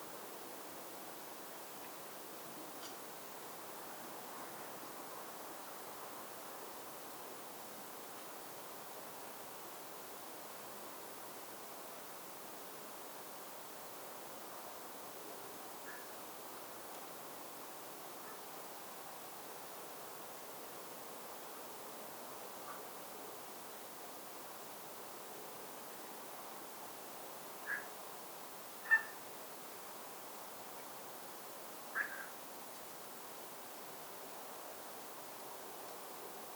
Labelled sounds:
Eurasian Bittern (Botaurus stellaris)
- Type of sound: flight call